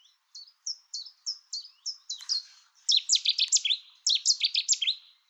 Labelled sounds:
Cetti's Warbler (Cettia cetti)
- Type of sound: song
- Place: Tienhoven, Maarssen, Utrecht, Netherlands
- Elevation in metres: 0
- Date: 2017-04-13 14:33